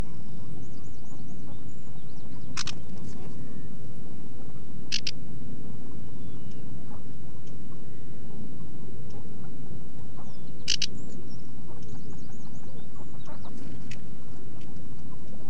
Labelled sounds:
Sedge Warbler (Acrocephalus schoenobaenus)
- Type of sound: call, nocturnal flight call
- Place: Carne, Wexford, County Wexford, Ireland
- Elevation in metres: 0
- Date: 2022-08-13 07:00